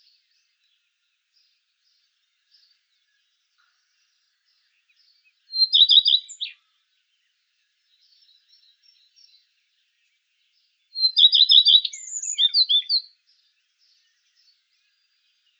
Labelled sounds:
Common Redstart (Phoenicurus phoenicurus)
- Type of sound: song